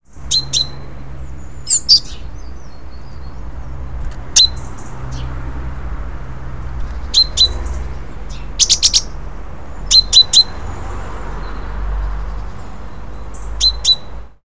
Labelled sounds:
Great Tit (Parus major)
- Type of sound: call
- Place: Saint-Vincent, Valle d'Aosta, Italy
- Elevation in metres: 600
- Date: 2020-11-02 07:11